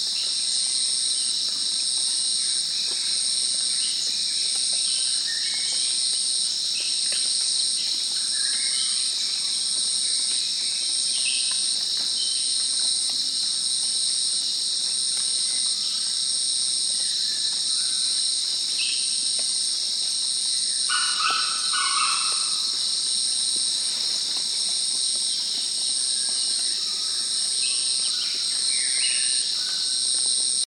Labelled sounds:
Grey Junglefowl (Gallus sonneratii)
- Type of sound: call